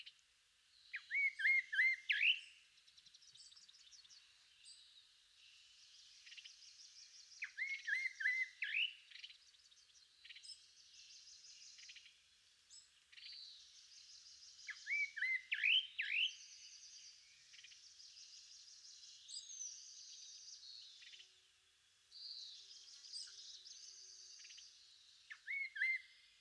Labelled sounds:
Blue Mockingbird (Melanotis caerulescens)
- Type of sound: song
- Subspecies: caerulescens
- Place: San Pablo Etla, Oaxaca, Mexico
- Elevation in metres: 1700
- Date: 2021-04-18 08:00